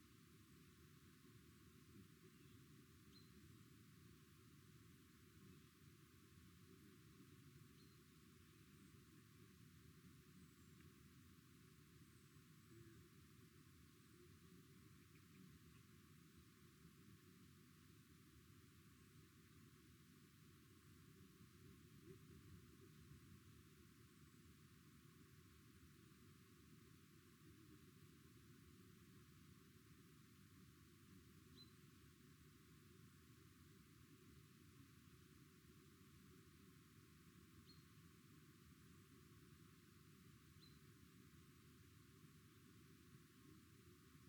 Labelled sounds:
Common Chaffinch (Fringilla coelebs)